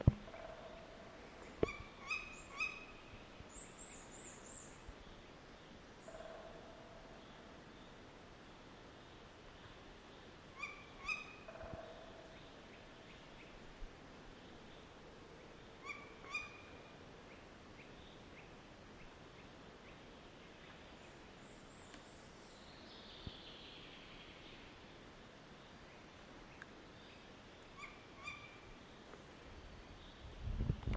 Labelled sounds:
Tawny Owl (Strix aluco)
- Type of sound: call
- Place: Gmina Białowieża, Hajnówka County, Podlaskie Voivodeship, Poland
- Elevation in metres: 170
- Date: 2019-05-10 12:30
- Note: Bird was vocalized in the middle of the day, I did not observe other tawny owls